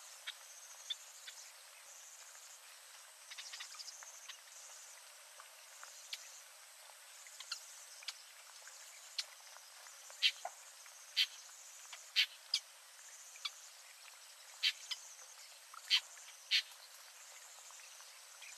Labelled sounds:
Black-headed Weaver (Ploceus melanocephalus)